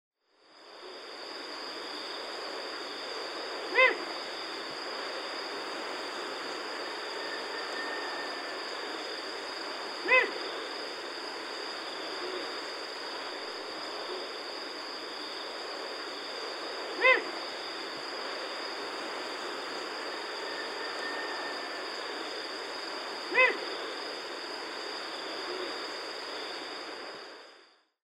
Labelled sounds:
Greyish Eagle-Owl (Bubo cinerascens)
- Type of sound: call
- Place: Simbo resort, Lake Langano, Ethiopia
- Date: 2015-12-08 5:30